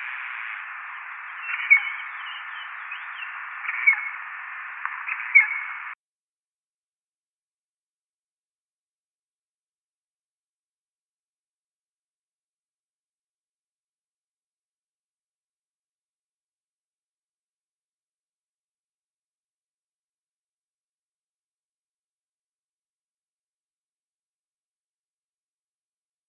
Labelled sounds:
Crested Drongo (Dicrurus forficatus)
- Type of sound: call